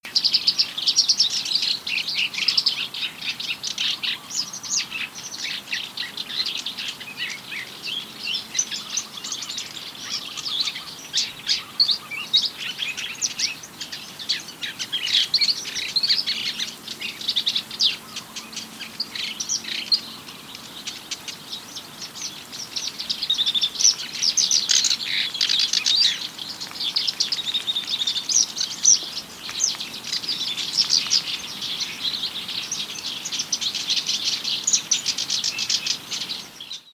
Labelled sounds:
Black-browed Reed Warbler (Acrocephalus bistrigiceps)
- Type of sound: song
- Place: Lat Krabang, Thailand
- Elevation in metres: 0
- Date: 2020-04-13 08:00